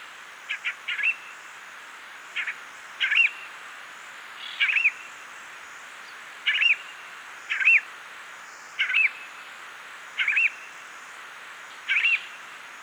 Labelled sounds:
Yellow-rumped Marshbird (Pseudoleistes guirahuro)
- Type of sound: call